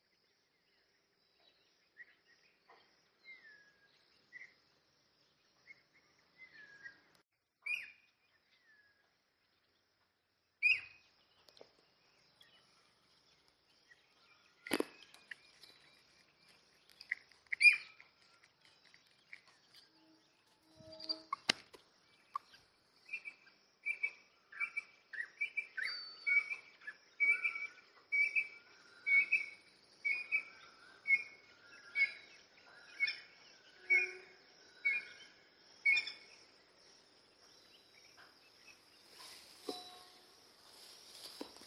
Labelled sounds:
Jacobin Cuckoo (Clamator jacobinus)
- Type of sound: song